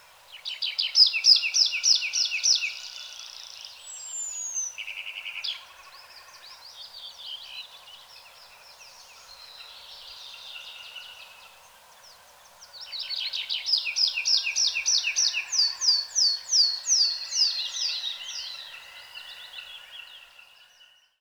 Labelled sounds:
Tree Pipit (Anthus trivialis)
- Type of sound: song